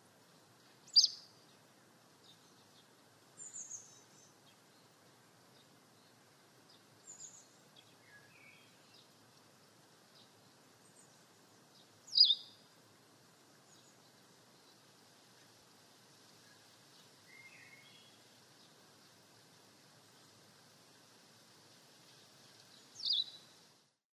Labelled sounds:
White Wagtail (Motacilla alba)
- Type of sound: call